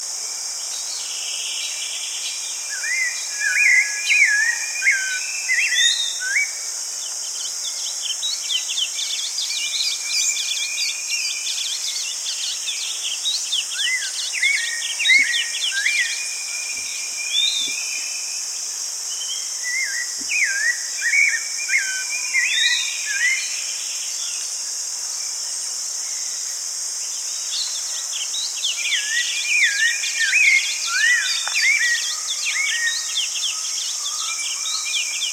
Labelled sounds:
Pale-breasted Thrush (Turdus leucomelas)
- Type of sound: song
- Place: Roura, Beauséjour, French Guiana
- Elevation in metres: 110
- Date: 2019-02-27 08:00